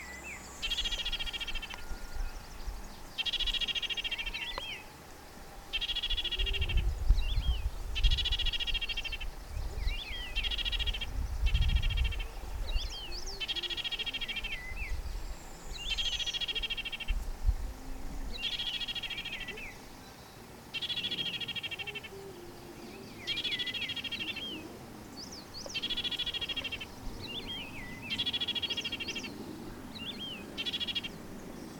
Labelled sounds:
Chinese White-browed Rosefinch (Carpodacus dubius)
- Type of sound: call
- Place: Huzhu Mountains, Qinghai, China
- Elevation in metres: 3000
- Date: 2013-06-18 12:00